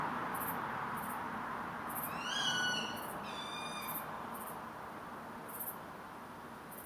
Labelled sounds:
Tawny Owl (Strix aluco)
- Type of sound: call
- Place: Great Britain (near Malmesbury), Wiltshire, England, United Kingdom
- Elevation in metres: 80
- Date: 2020-09-04 23:00
- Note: Snip taken from nocturnal recording. One tawny owl calling to others in the distance (not captured on this snip)